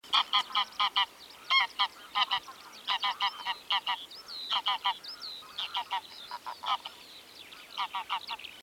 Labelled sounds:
Greylag Goose (Anser anser)
- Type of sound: call, flight call
- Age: adult
- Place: Way N of Gülpe to "Gahlberg Wehr", Germany
- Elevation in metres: 20
- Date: 2021-03-31 12:03
- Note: Flight call. Species abundant in the area at this time